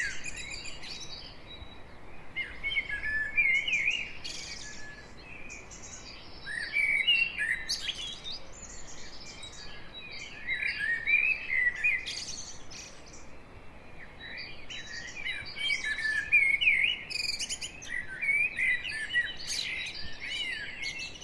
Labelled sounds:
Common Blackbird (Turdus merula)
- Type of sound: song